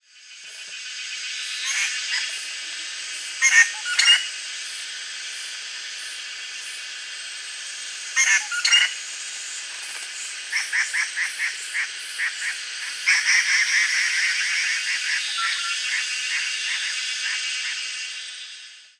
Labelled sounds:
Grey Treepie (Dendrocitta formosae)
- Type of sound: call, flight call
- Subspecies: sinica
- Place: 大瑶山林香-盘王线(the road to Panwong village, Taiyao mountains), Laibin, Guangxi, China
- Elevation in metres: 900
- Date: 2022-07-26 18:33